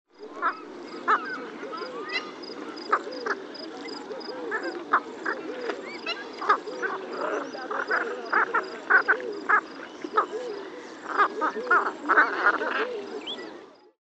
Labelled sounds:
Squacco Heron (Ardeola ralloides)
- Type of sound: call
- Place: Lake Awassa, Ethiopia
- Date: 2015-12-16 17:00